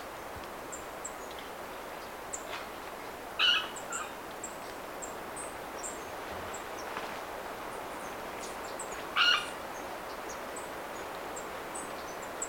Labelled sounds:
Fuertes's Parrot (Hapalopsittaca fuertesi)